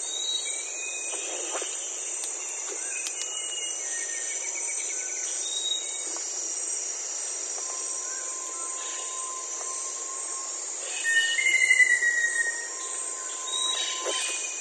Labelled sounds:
Black-faced Antthrush (Formicarius analis)
- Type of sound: song